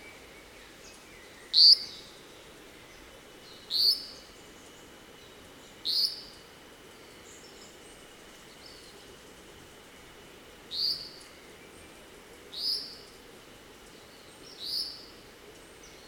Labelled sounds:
Yellow-olive Flatbill (Tolmomyias sulphurescens)